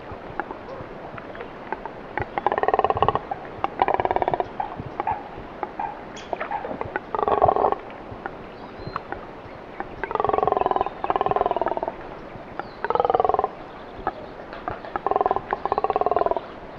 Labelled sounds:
Double-crested Cormorant (Nannopterum auritum)
- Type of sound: ID certainty 100%. (Archiv. tape 500 side A track 270 seq. A)